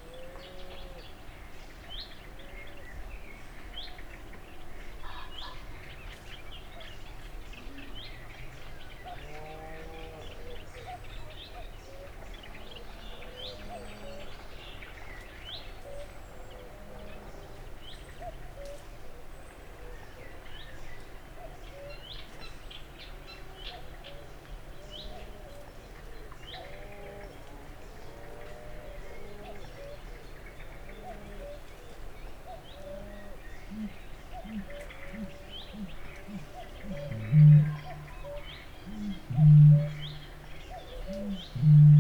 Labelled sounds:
Eurasian Bittern (Botaurus stellaris)
- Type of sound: song